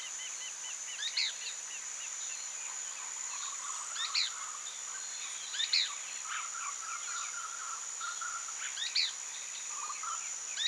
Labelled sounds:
Pale-breasted Spinetail (Synallaxis albescens)
- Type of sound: song